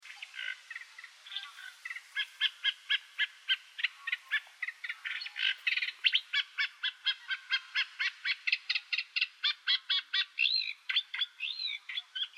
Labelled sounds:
Eurasian Reed Warbler (Acrocephalus scirpaceus)
- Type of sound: song
- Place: Werkendam, Werkendam, Noord-Brabant, Netherlands
- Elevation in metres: 0
- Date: 2019-06-22 22:00